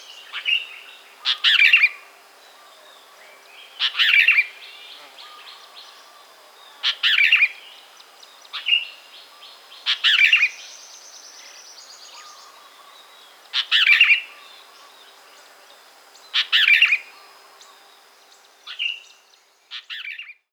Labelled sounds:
Sooty-headed Bulbul (Pycnonotus aurigaster)